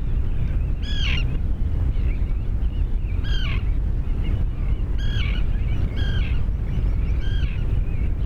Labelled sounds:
Common Tern (Sterna hirundo)
- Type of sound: flight call
- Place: Mas d'Agon, Camargue, France
- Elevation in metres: 0
- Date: 2023-07-25 08:30